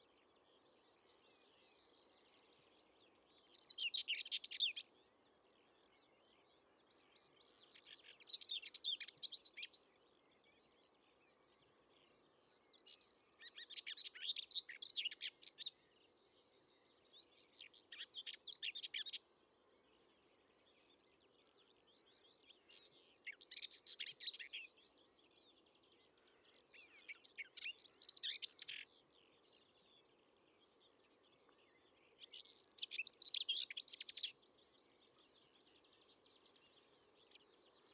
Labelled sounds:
Common Whitethroat (Curruca communis)
- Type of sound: song